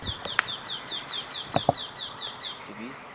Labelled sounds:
Eurasian Wryneck (Jynx torquilla)
- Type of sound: song
- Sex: male
- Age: adult
- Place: Culoz, Ain, Auvergne-Rhône-Alpes, France
- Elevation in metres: 240
- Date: 2021-05-23 09:30